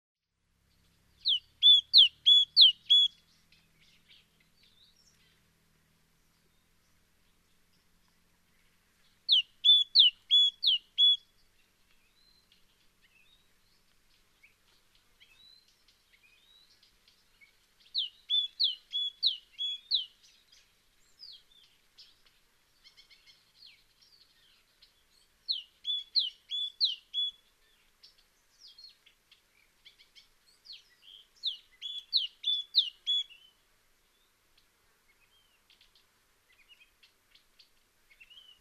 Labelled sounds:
Great Tit (Parus major)
- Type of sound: song
- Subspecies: bokharensis
- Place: Zheltorangy, Kazakhstan
- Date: 2023-05-25 14:00
- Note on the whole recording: Turkestan Tit'